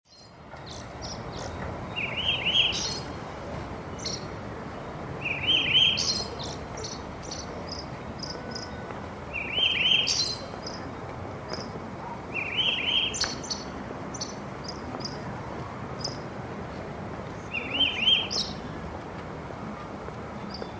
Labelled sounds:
Chiguanco Thrush (Turdus chiguanco)
- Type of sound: song
- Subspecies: conradi
- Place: Hoya de Loja - Área Urbana, Ecuador
- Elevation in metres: 2100
- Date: 2015-10-05 08:00
- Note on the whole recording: Recorded in the UTPL campus